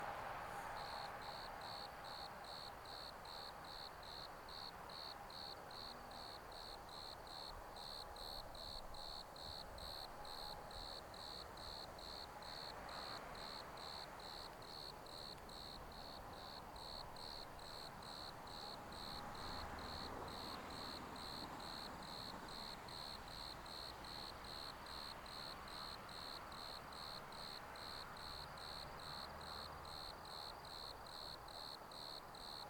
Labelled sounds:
Eumodicogryllus bordigalensis
- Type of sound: calling song
- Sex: male
- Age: adult
- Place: Arrondissement de Quimper (near Quimper), Finistère, Bretagne, France
- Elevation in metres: 40
- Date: 2023-05-31 23:15